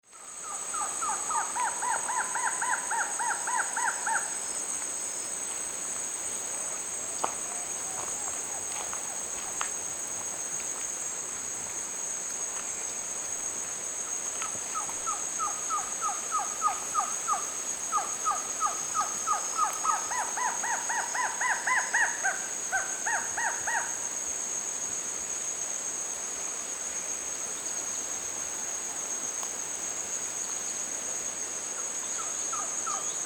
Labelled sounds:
Green-backed Trogon (Trogon viridis)
- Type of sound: song
- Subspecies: viridis
- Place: Ouanary aircraft and digue, French Guiana
- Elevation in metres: 2
- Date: 2010-03-12
- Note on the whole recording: odd song